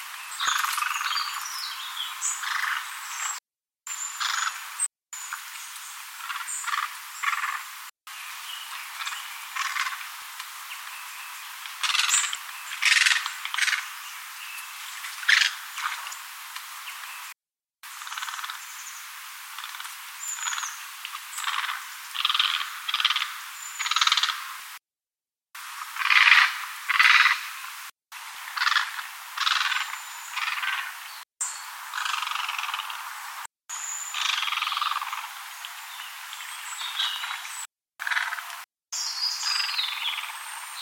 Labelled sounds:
Great Egret (Ardea alba)
- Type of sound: flight call
- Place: Momas, Pyrénées-Atlantiques, Aquitaine, France
- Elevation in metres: 150
- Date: 2014-10-06 12:00
- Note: Some calls of Ardea alba recorded during one hour of observation of about ten birds feeding during a migratory stop